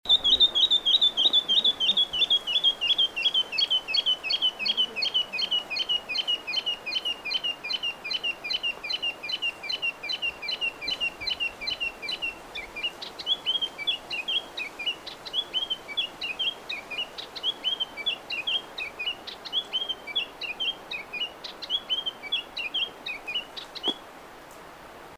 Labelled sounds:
Mangrove Gerygone (Gerygone levigaster)
- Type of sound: song
- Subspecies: pallida
- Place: Brown River area, near Port Moresby, Papua New Guinea
- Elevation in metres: 2
- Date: 2009-07-02 06:50
- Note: This subsp does not respond to playback of Australian subspecies